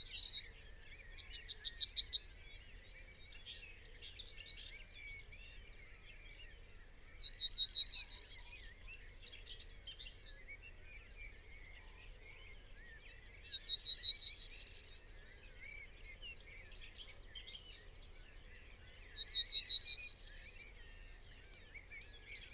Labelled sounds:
Yellowhammer (Emberiza citrinella)
- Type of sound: song